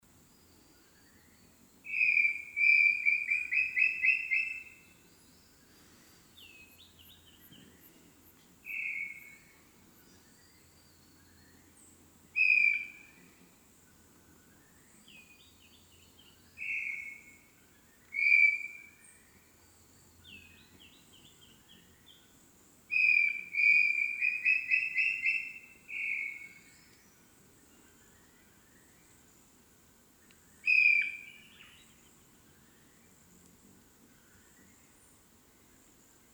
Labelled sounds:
Brown Tinamou (Crypturellus obsoletus)
- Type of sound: song
- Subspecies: obsoletus
- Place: Teresópolis, RJ. Canoas, Brazil
- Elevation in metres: 900
- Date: 2002-09-11 08:50
- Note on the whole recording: Fazenda Lagoinhas. Secondary montane forest. Two or more birds vocalizing